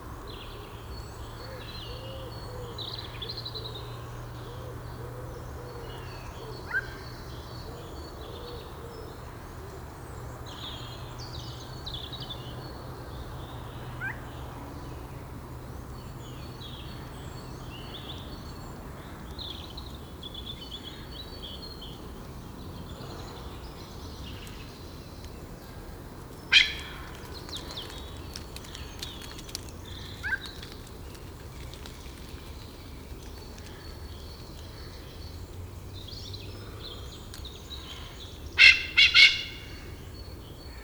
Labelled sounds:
Lady Amherst's Pheasant (Chrysolophus amherstiae)
- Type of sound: call